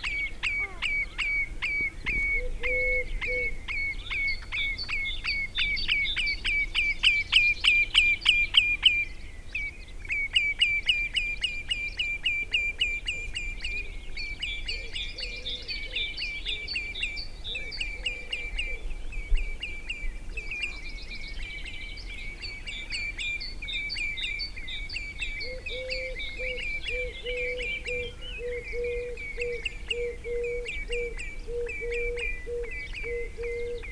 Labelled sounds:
Common Redshank (Tringa totanus)